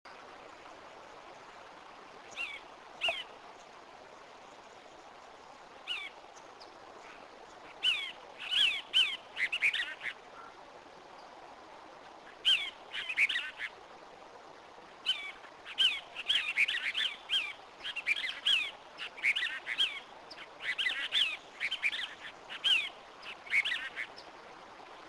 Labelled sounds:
Cassin's Kingbird (Tyrannus vociferans)
- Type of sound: song
- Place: Hidden Hills, CA, United States
- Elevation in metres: 280
- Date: 2010-12-27 16:30
- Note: two birds at dusk